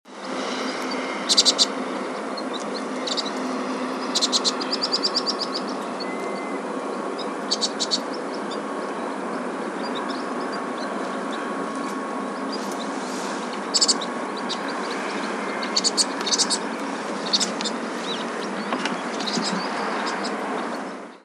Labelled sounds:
Vinous-throated Parrotbill (Sinosuthora webbiana)
- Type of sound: call
- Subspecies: fulvicauda
- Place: Geumgang Seongsanjigu Observatory, Gunsan-si, Jeollabuk-do, South Korea
- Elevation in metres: 0
- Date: 2014-04-25 11:00